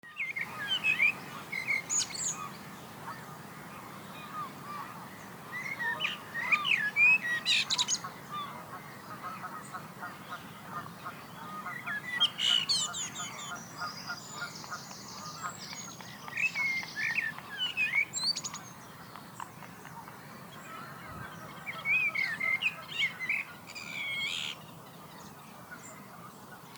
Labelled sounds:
Common Blackbird (Turdus merula)
- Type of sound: song
- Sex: male
- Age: adult
- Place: Great Britain (near London), Greater London, England, United Kingdom
- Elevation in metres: 10
- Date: 2021-04-16 08:00